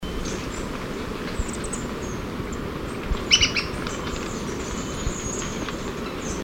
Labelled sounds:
Sulphur-bellied Tyrannulet (Mecocerculus minor)
- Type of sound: call
- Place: Napo: pass of Cord. de los Guacamayos, Ecuador
- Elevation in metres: 2300
- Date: 1991-12-18 07:30